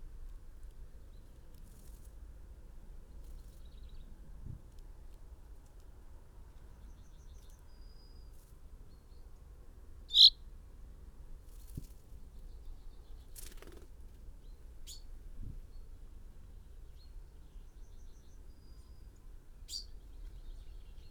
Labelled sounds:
Common Chaffinch (Fringilla coelebs)
- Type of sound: call